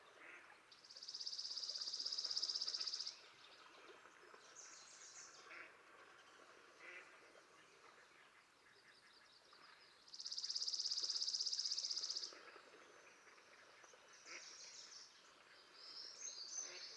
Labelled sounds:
Chipping Sparrow (Spizella passerina)
- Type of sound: song
- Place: John Prince Research Forest, Canada
- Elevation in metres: 750
- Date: 2022-05-17 06:00